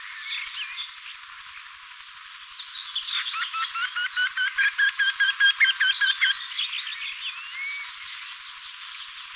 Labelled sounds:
Eurasian Wryneck (Jynx torquilla)
- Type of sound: song
- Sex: female
- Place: Berlin, Berlin, Germany
- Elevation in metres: 50
- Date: 2013-05-01 08:30